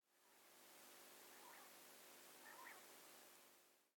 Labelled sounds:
Common Quail (Coturnix coturnix)
- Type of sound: flight call
- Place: Gmina Kołczygłowy (near Barkocin), Powiat bytowski, Pomorskie, Poland
- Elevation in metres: 160
- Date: 2022-08-10 02:30
- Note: HPF NFC mau-wau calls